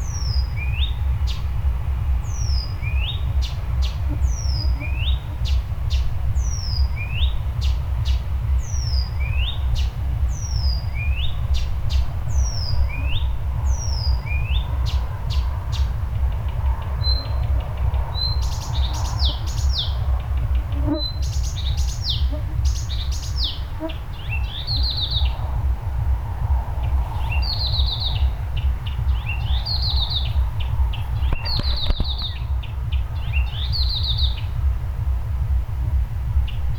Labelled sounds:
Blyth's Reed Warbler (Acrocephalus dumetorum)
- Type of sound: song